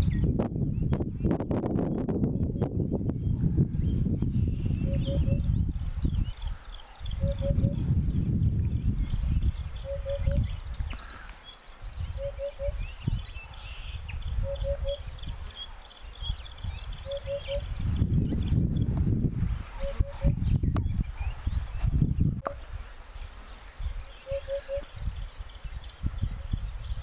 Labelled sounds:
African Hoopoe (Upupa africana)
- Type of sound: call